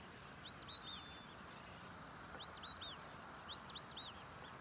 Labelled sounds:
White-faced Whistling Duck (Dendrocygna viduata)
- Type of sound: call, flight call
- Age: adult
- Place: Embrapa Arroz-Feijão, Goianira, Goiás, Brazil
- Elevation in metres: 750
- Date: 2023-10-04 6:06
- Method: in the hand